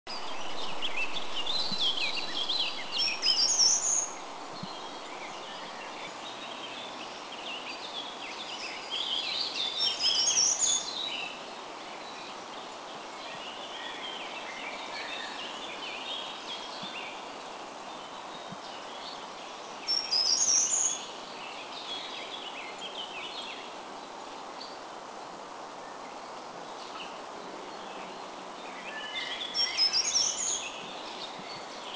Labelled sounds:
Short-toed Treecreeper (Certhia brachydactyla)
- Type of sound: song
- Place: Viersel, Antwerp, Flanders, Belgium
- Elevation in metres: 10
- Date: 2010-05-15 08:00